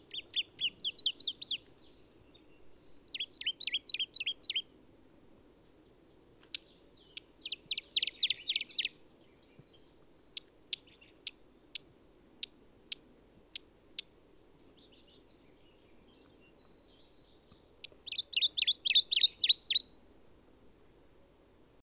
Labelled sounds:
Dusky Warbler (Phylloscopus fuscatus)
- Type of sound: song